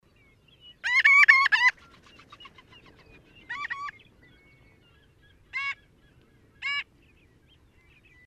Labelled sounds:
Marbled Godwit (Limosa fedoa)
- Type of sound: call
- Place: Bowdoin National Wildlife Refuge, Phillips Co., Montana, United States
- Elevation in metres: 600
- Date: 2014-06-06 06:00
- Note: calls of a pair taking off short-grass prairie